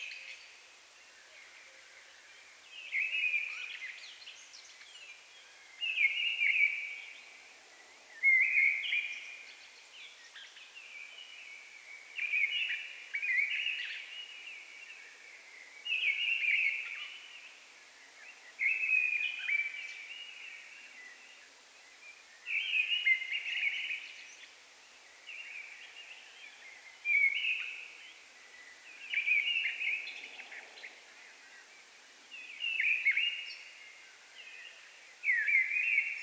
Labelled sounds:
Mistle Thrush (Turdus viscivorus)
- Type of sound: song